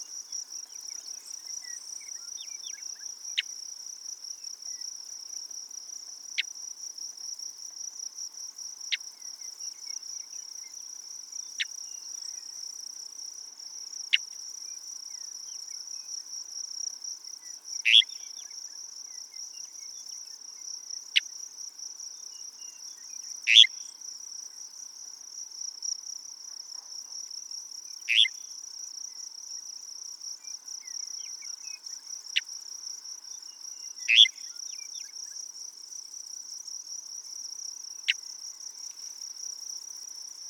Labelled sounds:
Western Meadowlark (Sturnella neglecta)
- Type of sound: alarm call